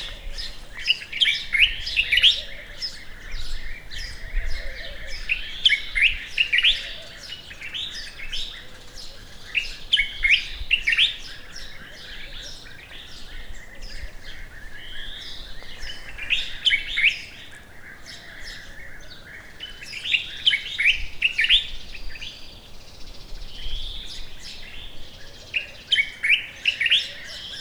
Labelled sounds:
Common Bulbul (Pycnonotus barbatus)
- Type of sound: song
- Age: adult
- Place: Mazzouna, Sidi Bou Zid, Tunisia
- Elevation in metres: 120
- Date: 2013-06-02 06:30
- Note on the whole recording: Not modified. Bou Hedma NP building and its surroundings